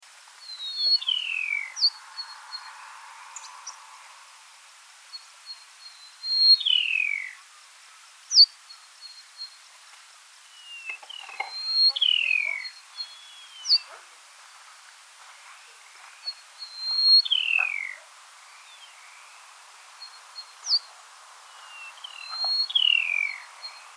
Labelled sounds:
African Rock Pipit (Anthus crenatus)
- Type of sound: song
- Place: Wakkerstroom area, Kwazulu-Natal, South Africa
- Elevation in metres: 1800
- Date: 2018-12-22 06:51